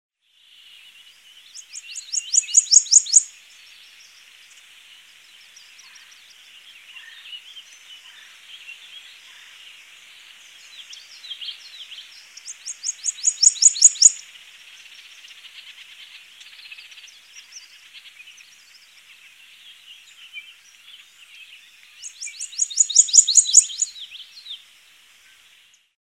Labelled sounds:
Prothonotary Warbler (Protonotaria citrea)
- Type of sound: song
- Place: Sequoyah NWR, OK, United States
- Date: 1999-04-12 07:00
- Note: ID certainty 100%. (Archiv. tape 74 side A track 60 seq. A)